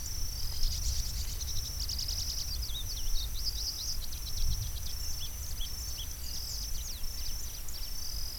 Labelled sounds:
Plumbeous Seedeater (Sporophila plumbea)
- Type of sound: song
- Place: Parque Nacional Serra da Canastra, São Roque de Minas, MG, Brazil
- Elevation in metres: 1100
- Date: 2017-01-22 18:00